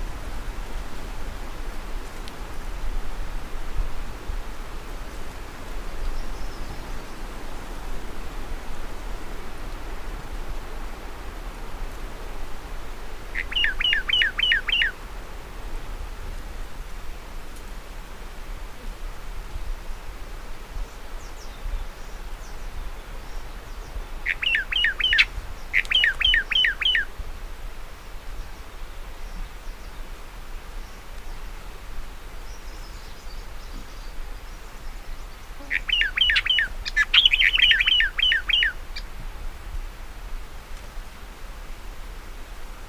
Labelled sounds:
Madagascar Swamp Warbler (Acrocephalus newtoni)
- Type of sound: song